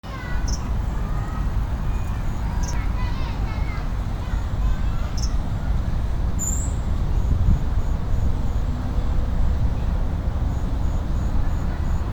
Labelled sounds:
Arctic Warbler (Phylloscopus borealis)
- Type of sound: call
- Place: Da'an Forest Park, Taipei City, Taiwan
- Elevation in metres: 10
- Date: 2021-11-17 09:59